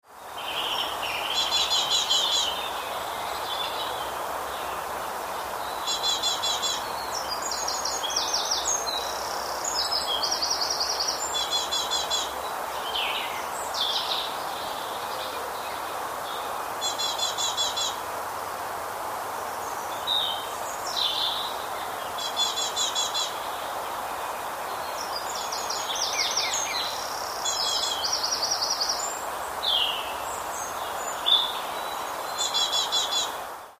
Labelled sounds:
Great Tit (Parus major)
- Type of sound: call
- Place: Wanstead Park, Greater London, United Kingdom
- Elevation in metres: 7
- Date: 2009-04-22 17:15